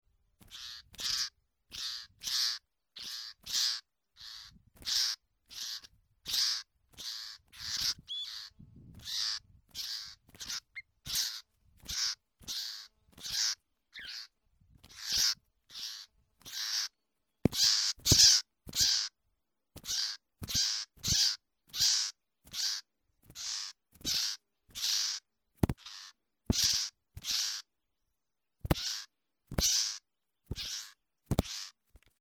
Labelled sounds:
Marsh Warbler (Acrocephalus palustris)
- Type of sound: alarm call
- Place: Neretas pagasts, Nereta Municipality, Latvia
- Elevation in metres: 100
- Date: 2016-05-28 11:00